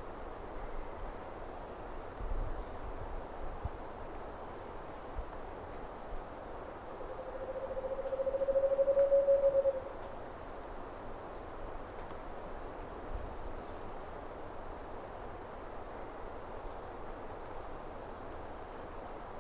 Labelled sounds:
Scaled Antpitta (Grallaria guatimalensis)
- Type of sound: song